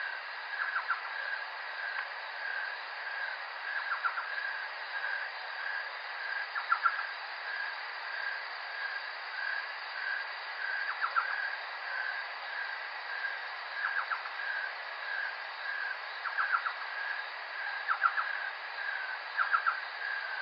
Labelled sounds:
Elf Owl (Micrathene whitneyi)
- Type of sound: song
- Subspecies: sanfordi
- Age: adult
- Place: El Refugio, Los Cabos, Baja California Sur, Mexico
- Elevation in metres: 440
- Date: 2024-01-22 21:30